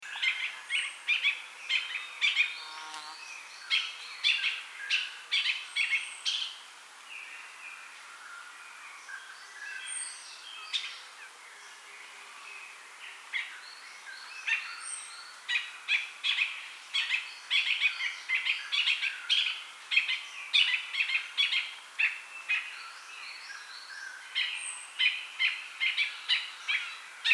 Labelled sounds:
Yellow-streaked Greenbul (Phyllastrephus flavostriatus)
- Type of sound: call
- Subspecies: uzungwensis
- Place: Uswun Unga Scarp Fores Nat Forest Reserve, above Uluti, Udzungwa Mts., Tanzania
- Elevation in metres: 1600
- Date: 2017-10-03 18:13